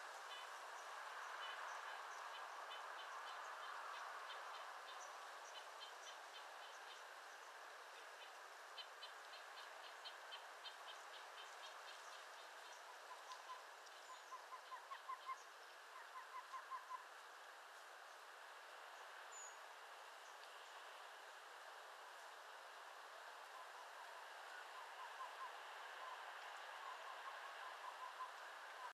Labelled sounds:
Mountain Pygmy Owl (Glaucidium gnoma)
- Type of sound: call